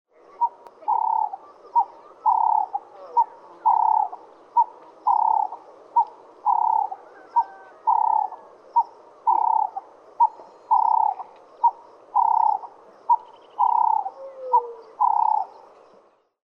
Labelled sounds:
Ring-necked Dove (Streptopelia capicola)
- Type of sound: song
- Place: Chiengi area, Luapula province, Zambia
- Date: 2016-09-19 17:30